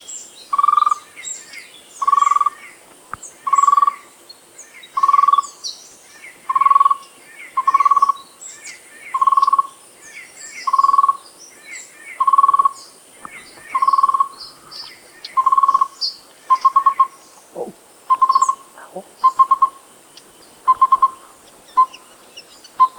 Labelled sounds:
Red-rumped Tinkerbird (Pogoniulus atroflavus)
- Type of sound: song
- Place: Atewa Range, Ghana
- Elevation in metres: 800
- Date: 2014-02-22 09:30
- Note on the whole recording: Recorded with Olympus LS-11 and Sennheiser ME67. In response to whistled imitation